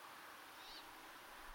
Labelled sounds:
Brambling (Fringilla montifringilla)
- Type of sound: flight call
- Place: Plévin, Côtes-d'Armor, Bretagne, France
- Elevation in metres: 190
- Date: 2019-10-20 08:30